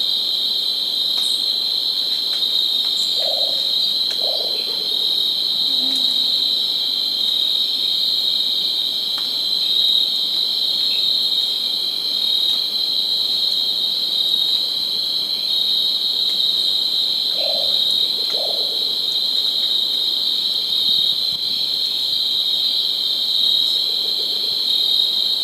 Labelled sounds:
Band-bellied Owl (Pulsatrix melanota)